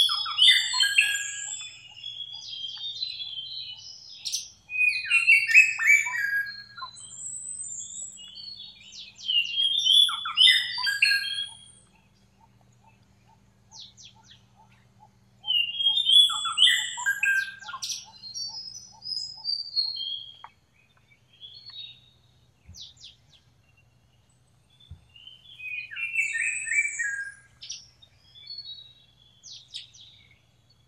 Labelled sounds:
Lesser Racket-tailed Drongo (Dicrurus remifer)
- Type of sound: song